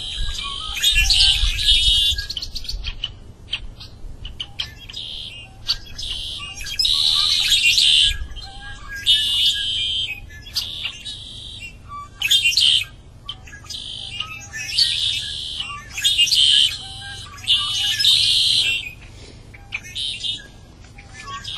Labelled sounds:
Red-winged Blackbird (Agelaius phoeniceus)